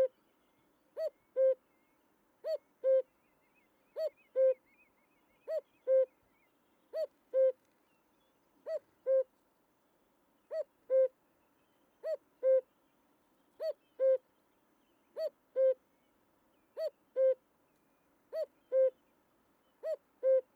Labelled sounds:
Common Cuckoo (Cuculus canorus)
- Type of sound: call